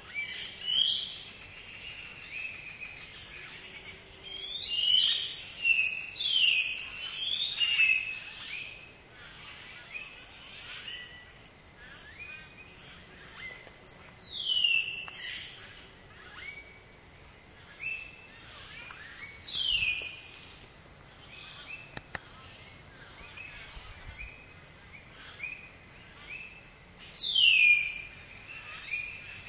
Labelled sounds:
Southern Hill Myna (Gracula indica)
- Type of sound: near its nesting hole